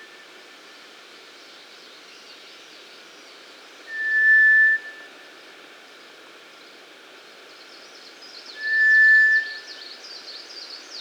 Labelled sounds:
White's Thrush (Zoothera aurea)
- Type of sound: song